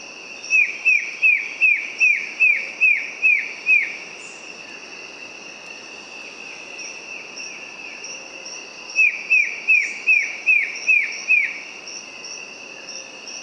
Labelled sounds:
Black-headed Antbird (Percnostola rufifrons)
- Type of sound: song
- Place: Brownsweg, Brokopondo, Suriname
- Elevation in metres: 480
- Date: 2019-02-27 00:00